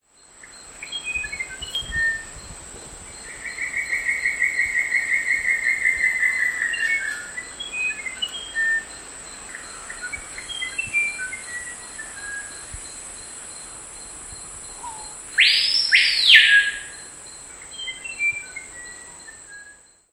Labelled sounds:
Buff-throated Woodcreeper (Xiphorhynchus guttatus)
- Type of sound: song
- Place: Rio Grande forest reserve, Bolívar, Venezuela
- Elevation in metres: 160
- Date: 2012-02-11 00:00